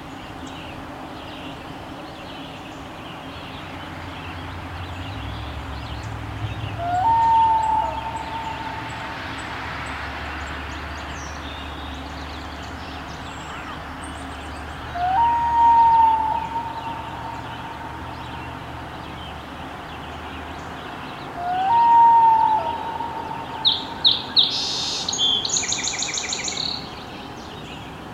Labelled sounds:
Common Loon (Gavia immer)
- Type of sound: song